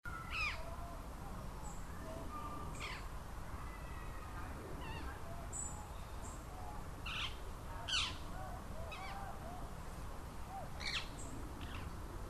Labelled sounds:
Rose-ringed Parakeet (Psittacula krameri)
- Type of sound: call
- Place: Bosjes van Poot, Den Haag, Zuid-Holland, Netherlands
- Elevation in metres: 10
- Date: 2008-11-02 12:00